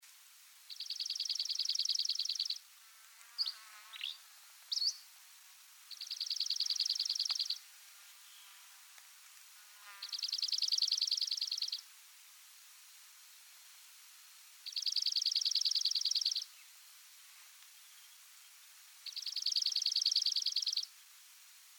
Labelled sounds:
Dark-eyed Junco (Junco hyemalis)
- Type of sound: song
- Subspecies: thurberi
- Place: Telescope Peak, Panamint Mtns., Death Valley N.P., Inyo, California, United States
- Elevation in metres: 2900
- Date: 2000-05-20